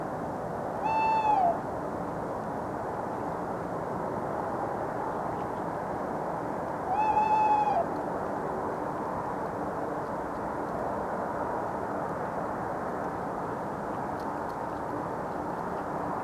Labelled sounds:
Tawny Owl (Strix aluco)
- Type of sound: flight call, nocturnal flight call, song
- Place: Saclay, Essonne, Île-de-France, France
- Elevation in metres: 150
- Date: 2018-04-06 01:00